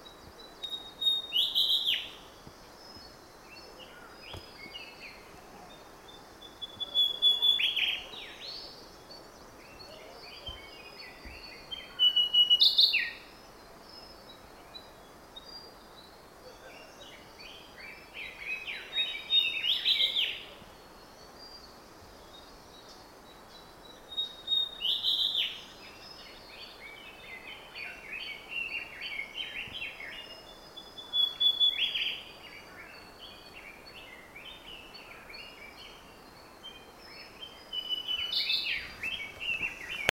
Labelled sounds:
Grey-bellied Tesia (Tesia cyaniventer)
- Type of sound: song